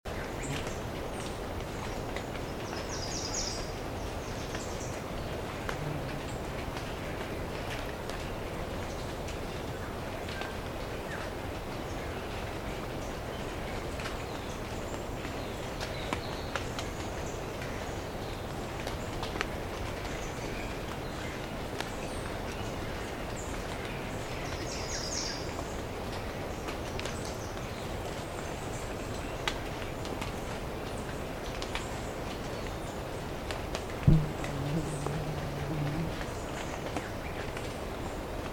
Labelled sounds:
Slate-throated Whitestart (Myioborus miniatus)
- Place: PNN Cueva de los Guácharos, Colombia
- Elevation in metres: 1810
- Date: 2000-01-11